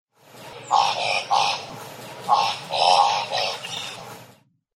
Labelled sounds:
Thick-billed Raven (Corvus crassirostris)
- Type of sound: call
- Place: Wondo Genet, Ethiopia
- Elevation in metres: 1860
- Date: 2011-02-05 08:30